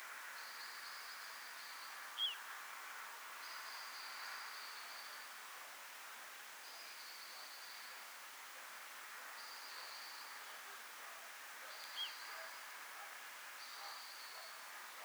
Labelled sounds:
Little Ringed Plover (Charadrius dubius)
- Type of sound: nocturnal flight call
- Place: Plaça Vila VNG - Catalunya, Spain
- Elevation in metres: 20
- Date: 2023-03-31 03:30
- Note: Recording doing NocMig in the catalan coast